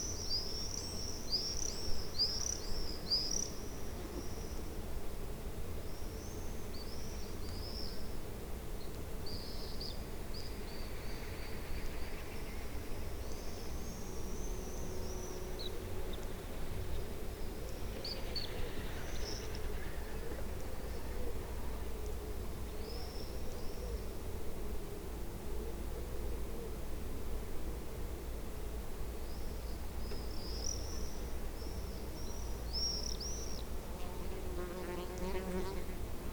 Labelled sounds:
Common Swift (Apus apus)
- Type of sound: song